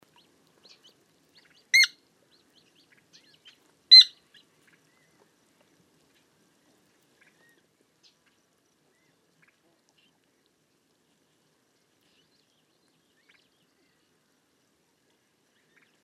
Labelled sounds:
Sora (Porzana carolina)
- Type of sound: call
- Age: adult
- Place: Ruby Lake National Wildlife Refuge, Elko County, Nevada, United States
- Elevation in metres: 1800
- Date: 2018-06-10 12:42
- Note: not seen making the call, but heard right after seeing one in that area; RPB